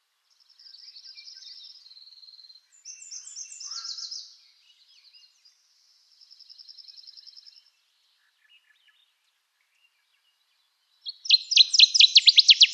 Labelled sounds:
Northern Waterthrush (Parkesia noveboracensis)
- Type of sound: song